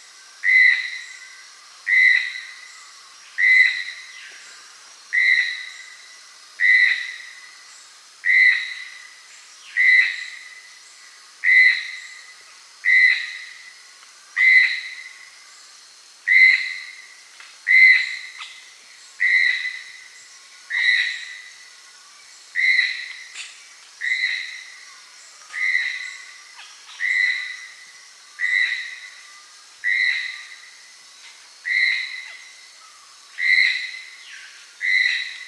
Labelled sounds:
Channel-billed Toucan (Ramphastos vitellinus)
- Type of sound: song